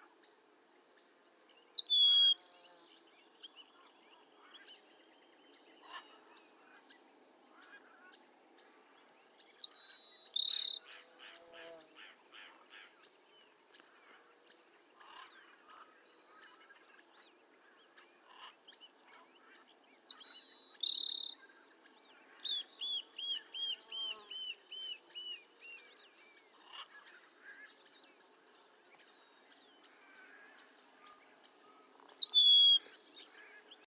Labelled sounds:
Grassland Sparrow (Ammodramus humeralis)
- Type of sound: song